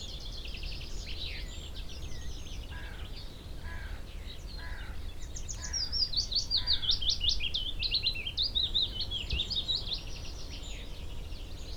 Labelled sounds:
Willow Warbler (Phylloscopus trochilus)
- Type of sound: song